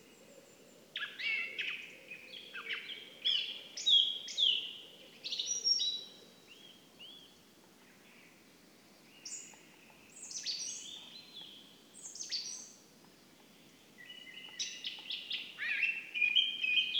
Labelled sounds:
Song Thrush (Turdus philomelos)
- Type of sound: song